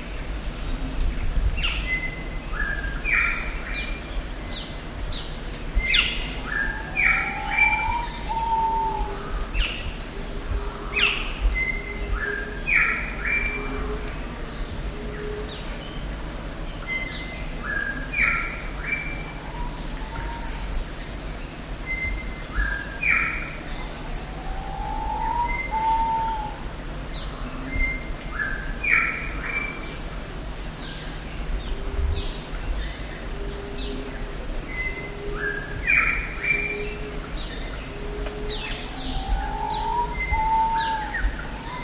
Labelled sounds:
Papuan Pitta (Erythropitta macklotii)
- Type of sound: song